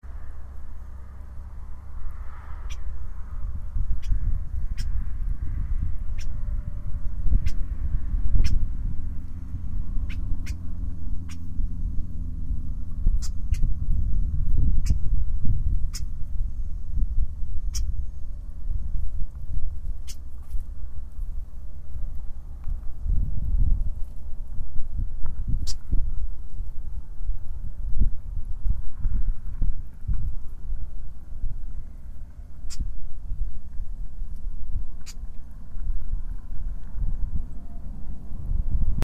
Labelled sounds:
Wren-like Rushbird (Phleocryptes melanops)
- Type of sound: call
- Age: adult
- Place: Río Gallegos, Güer Aike, Santa Cruz, Argentina
- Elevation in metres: 10
- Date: 2021-02-12 20:00